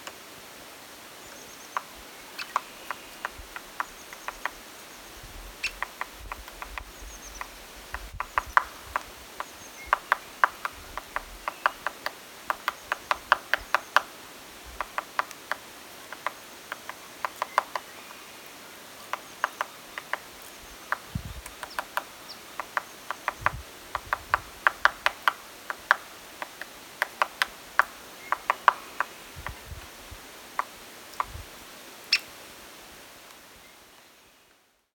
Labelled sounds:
Ladder-backed Woodpecker (Dryobates scalaris)